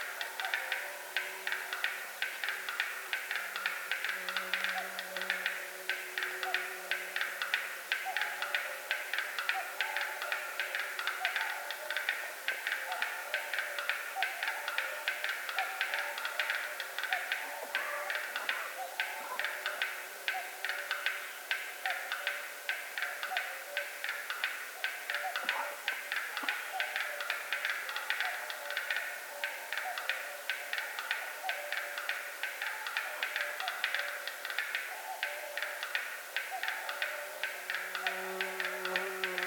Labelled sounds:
Black-billed Capercaillie (Tetrao urogalloides)
- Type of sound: call